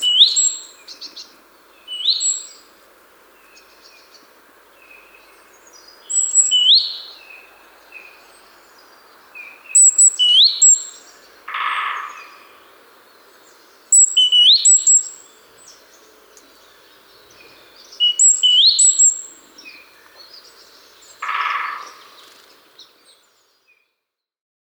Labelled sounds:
Great Tit (Parus major)
- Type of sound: call